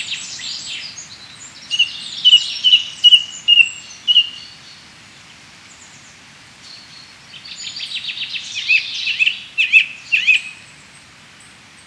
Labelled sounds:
Song Thrush (Turdus philomelos)
- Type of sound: song